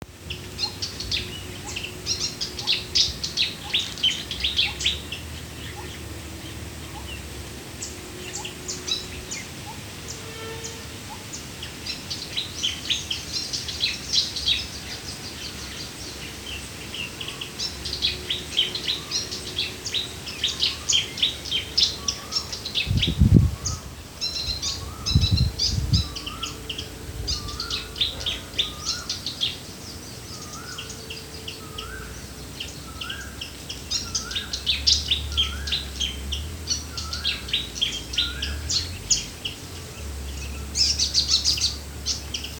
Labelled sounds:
Malaysian Pied Fantail (Rhipidura javanica)
- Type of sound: song
- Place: Tambon Sai Ma, Amphoe Mueang Nonthaburi, Chang Wat Nonthaburi, Thailand
- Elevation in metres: 10
- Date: 2018-02-06 14:30